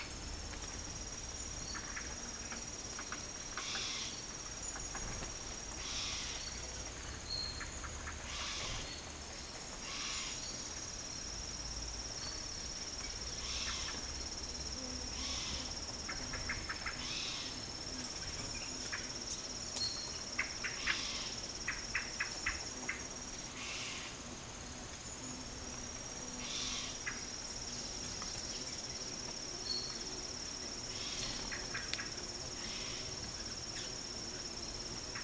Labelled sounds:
Thrush Nightingale (Luscinia luscinia)